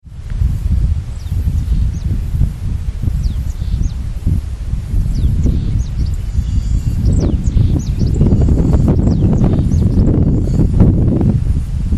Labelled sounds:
Hellmayr's Pipit (Anthus hellmayri)
- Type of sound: song
- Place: Banhado do Maçarico region, Rio Grande, Rio Grande do Sul, Brazil
- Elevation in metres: 8
- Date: 2011-06-18 11:00